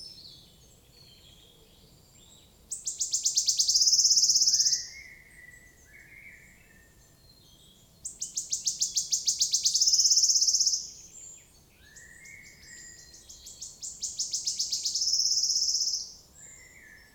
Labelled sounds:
Wood Warbler (Phylloscopus sibilatrix)
- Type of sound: song